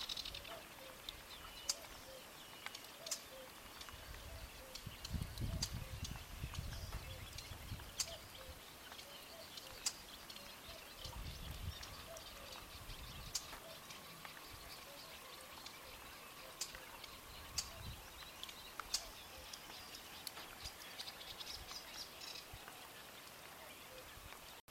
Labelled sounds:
Sedge Warbler (Acrocephalus schoenobaenus)
- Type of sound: call